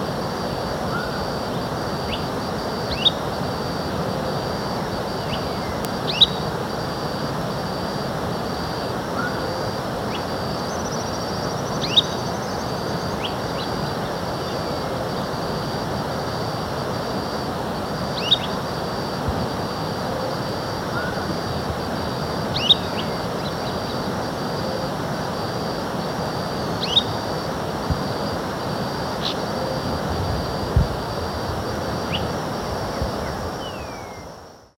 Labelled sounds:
Mottle-backed Elaenia (Elaenia gigas)
- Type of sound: call